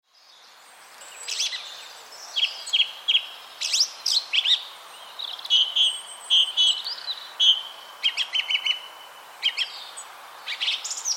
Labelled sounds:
Song Thrush (Turdus philomelos)
- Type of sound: song
- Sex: male
- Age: adult
- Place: Sisalde, Ames, A Coruña, Galicia, Spain
- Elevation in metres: 30
- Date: 2021-03-26 07:30
- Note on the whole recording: A zone, HPF 2000 Hz